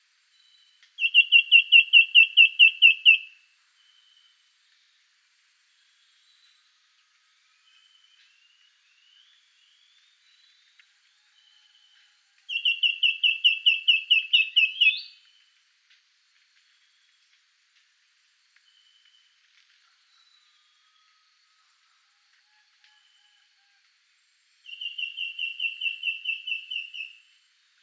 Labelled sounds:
Allpahuayo Antbird (Percnostola arenarum)
- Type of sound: song
- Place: Allpahuayo-Mishana Reserve, Loreto, Peru
- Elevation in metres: 130
- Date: 2015-05-29 08:00